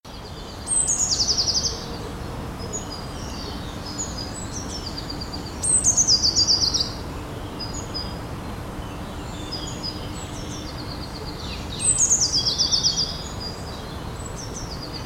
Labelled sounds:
Eurasian Blue Tit (Cyanistes caeruleus)
- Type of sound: call
- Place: Vila Real, Vila Real, Portugal
- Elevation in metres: 500
- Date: 2017-02-23 09:00